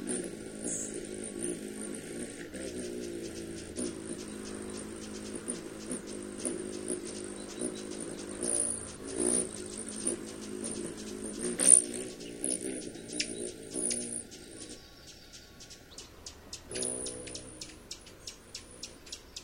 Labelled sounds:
Rufous Hummingbird (Selasphorus rufus)
- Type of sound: flight call